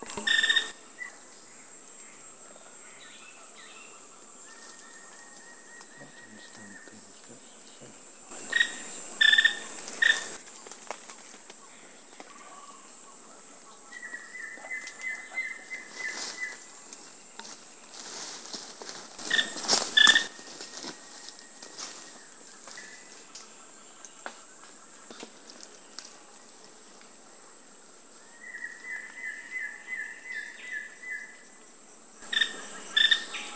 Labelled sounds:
Flammulated Bamboo Tyrant (Hemitriccus flammulatus)
- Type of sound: song
- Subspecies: flammulatus
- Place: Ramal do Noca, Rio Branco, Acre, Brazil
- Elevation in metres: 200
- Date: 2018-08-03 10:00